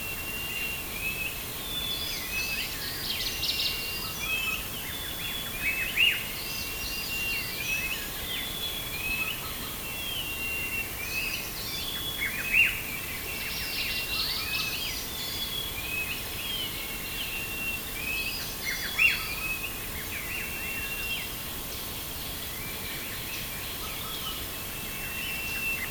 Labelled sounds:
Winifred's Warbler (Scepomycter winifredae)